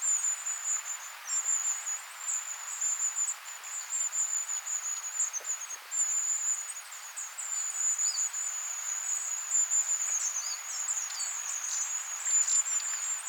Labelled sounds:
Long-tailed Tit (Aegithalos caudatus)